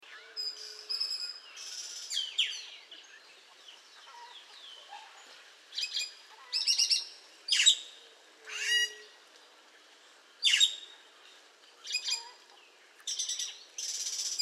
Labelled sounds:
Mexican Cacique (Cassiculus melanicterus)
- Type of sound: call, song
- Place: Copala, Concordia, Sinaloa, Mexico
- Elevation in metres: 500
- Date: 2019-04-22 10:18